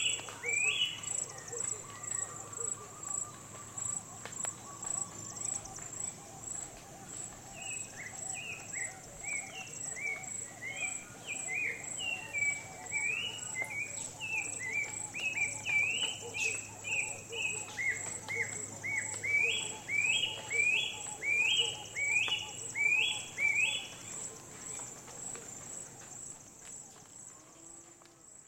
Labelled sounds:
African Thrush (Turdus pelios)
- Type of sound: song